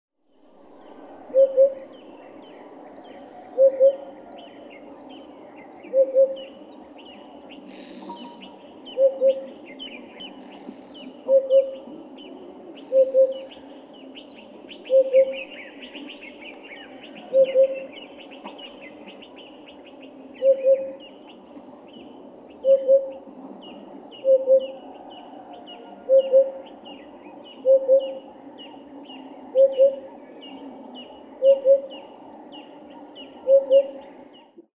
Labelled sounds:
African Hoopoe (Upupa africana)
- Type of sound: song
- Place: Mkushi farm region, Central province, Zambia
- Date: 2019-09-29 06:30